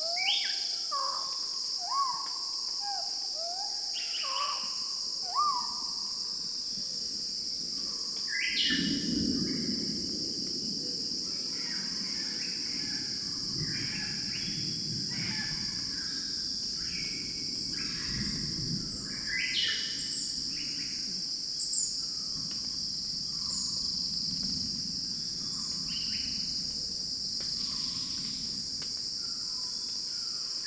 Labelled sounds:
New Guinea Friarbird (Philemon novaeguineae)
- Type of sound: song